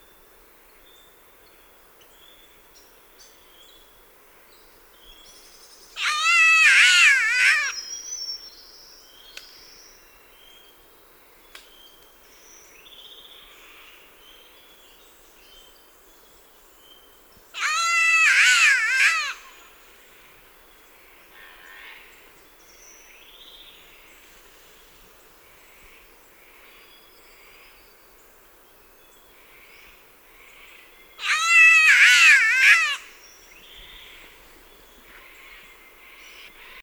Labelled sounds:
Green Catbird (Ailuroedus crassirostris)
- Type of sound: call